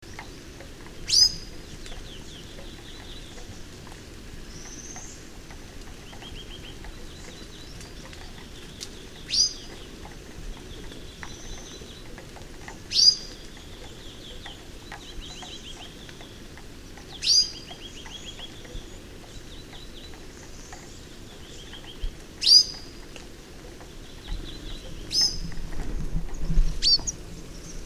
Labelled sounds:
Dark-rumped Rosefinch (Carpodacus edwardsii)
- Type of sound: call
- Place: Hilley, Sikkim, India
- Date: 2006-03-18